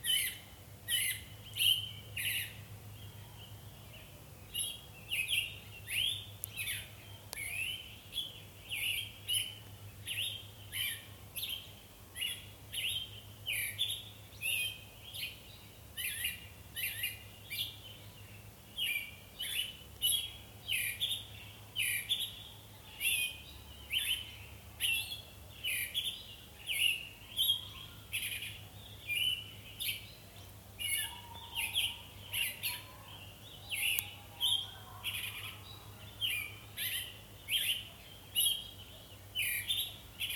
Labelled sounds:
Austral Thrush (Turdus falcklandii)
- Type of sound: song